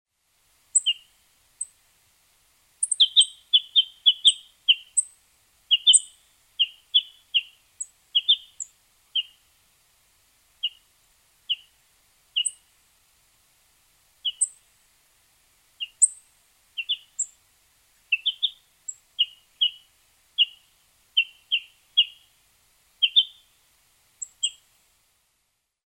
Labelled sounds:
Patagonian Yellow Finch (Sicalis lebruni)
- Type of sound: alarm call, alarm calls (in part)
- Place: Laguna Los Escarchados, Santa Cruz, Argentina
- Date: 2008-01-27